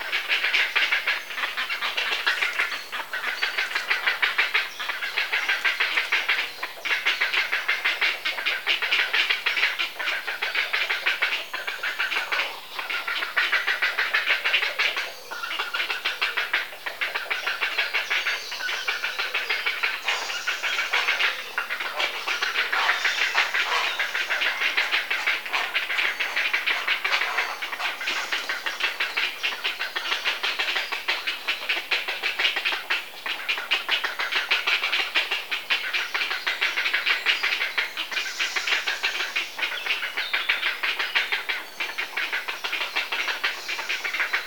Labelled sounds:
Grey Heron (Ardea cinerea)